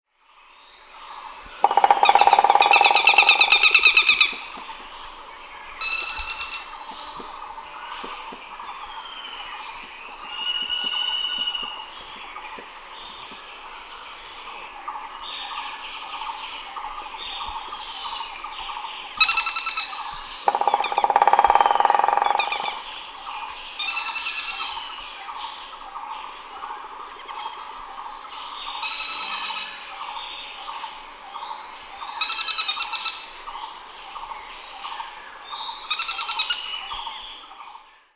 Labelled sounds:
Greater Flameback (Chrysocolaptes guttacristatus)
- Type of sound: call, drumming
- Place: Nameri National Park, Assam, India
- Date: 2007-03-31